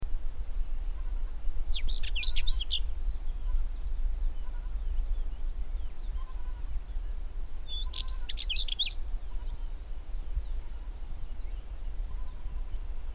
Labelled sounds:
African Stonechat (Saxicola torquatus)
- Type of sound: song
- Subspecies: salax
- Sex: male
- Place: Ngo-Ketunjia, Northwest, Cameroon
- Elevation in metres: 2376
- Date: 2012-11-26 07:00
- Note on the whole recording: Male is singing from shrub, female is present